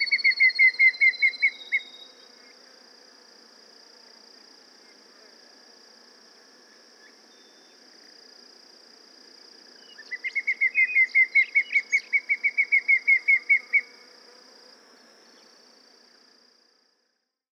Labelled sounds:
Pallid Cuckoo (Cacomantis pallidus)
- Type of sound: song